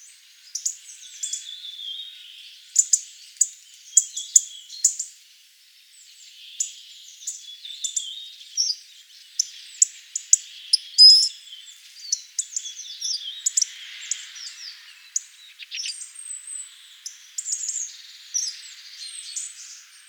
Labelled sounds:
Hawfinch (Coccothraustes coccothraustes)